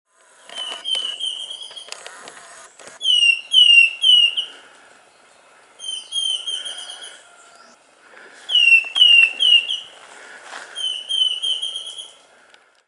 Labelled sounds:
Recurve-billed Bushbird (Clytoctantes alixii)
- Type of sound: song
- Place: RNA Hormiguero de Torcoroma, Ocaña, Norte de Santander, Colombia
- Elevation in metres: 1600
- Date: 2018-10-28 09:00
- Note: Duet: Female on the background, male in front